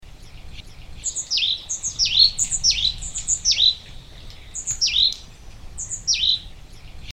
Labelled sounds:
African Blue Tit (Cyanistes teneriffae)
- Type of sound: call
- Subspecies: hedwigae
- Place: Comarca Centro (near Tejeda), Las Palmas, Canarias, Spain
- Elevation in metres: 1100
- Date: 2017-02-17 09:00